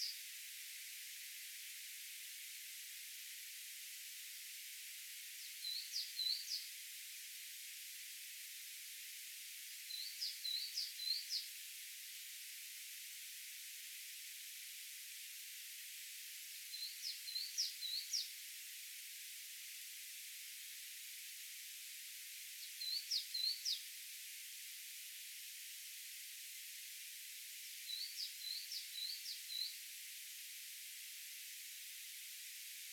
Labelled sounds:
Coal Tit (Periparus ater)
- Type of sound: song